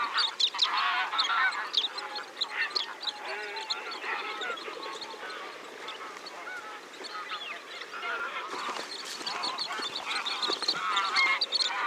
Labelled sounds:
Red-necked Stint (Calidris ruficollis)
- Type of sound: flight call
- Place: Zavkhan, Uvs, Mongolia
- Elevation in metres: 1100
- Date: 2022-09-05 18:30